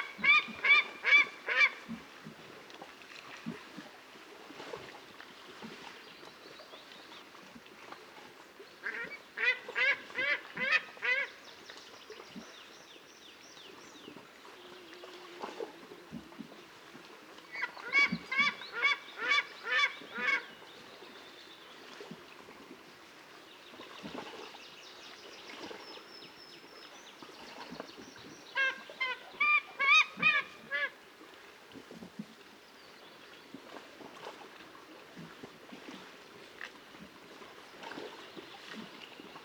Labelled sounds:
White-tailed Eagle (Haliaeetus albicilla)